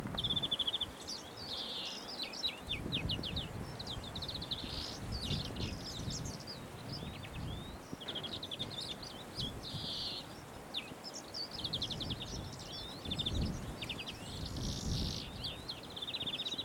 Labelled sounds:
European Greenfinch (Chloris chloris)
- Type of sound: call
- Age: adult
- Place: Arrondissement de Quimper (near Fouesnant), Finistère, Bretagne, France
- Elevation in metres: 10
- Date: 2022-02-17 08:47